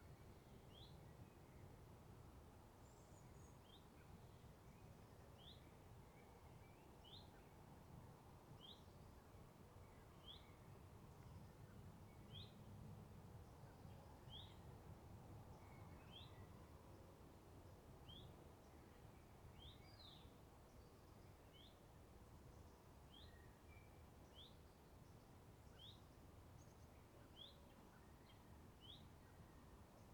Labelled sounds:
Common Chiffchaff (Phylloscopus collybita)